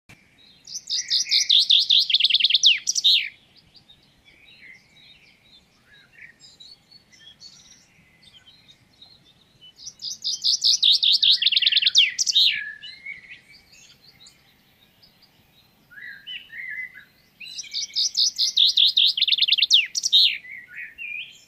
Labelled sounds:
Common Chaffinch (Fringilla coelebs)
- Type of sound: song
- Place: Müggelspree-Löcknitzer Wald- und Seengebiet (near Spreenhagen), Brandenburg, Germany
- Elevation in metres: 40
- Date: 2015-04-26 05:20